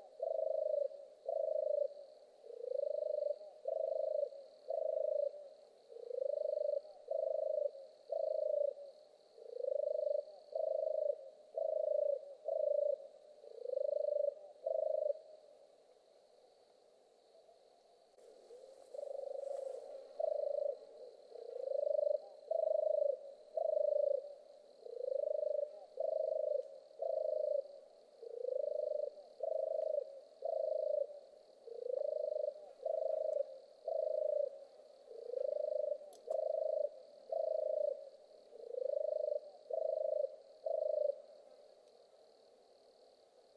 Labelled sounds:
European Turtle Dove (Streptopelia turtur)
- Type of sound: song